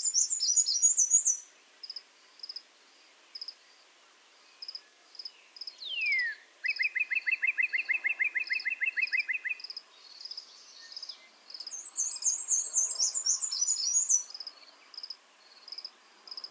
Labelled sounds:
Black-and-white Warbler (Mniotilta varia)
- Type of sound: song